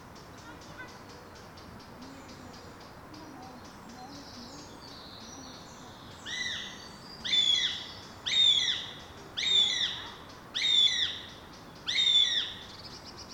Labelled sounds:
Northern Goshawk (Accipiter gentilis)